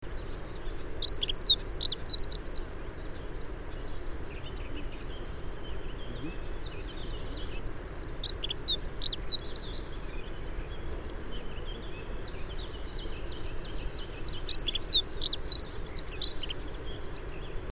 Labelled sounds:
Dunnock (Prunella modularis)
- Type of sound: song
- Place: F65 - GAVARNIE, La Prade, France
- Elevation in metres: 1400
- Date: 2010-06-02
- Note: With the mountain stream